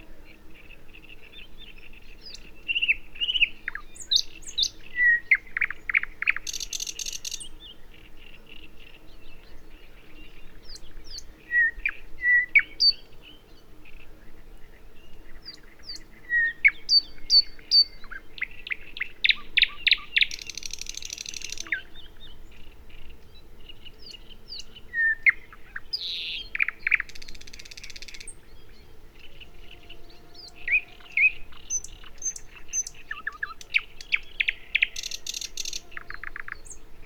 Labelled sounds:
Thrush Nightingale (Luscinia luscinia)
- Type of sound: song